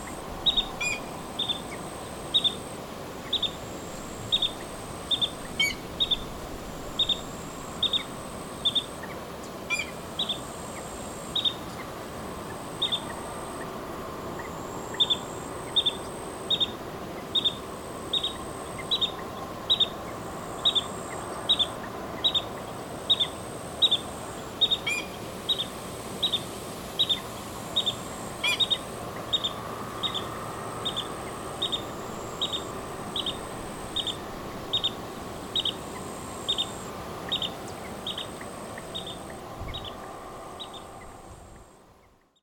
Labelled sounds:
Black-winged Stilt (Himantopus himantopus)